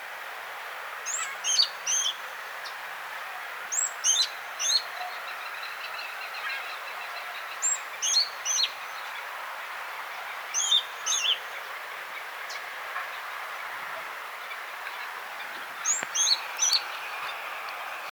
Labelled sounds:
Chiguanco Thrush (Turdus chiguanco)
- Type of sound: call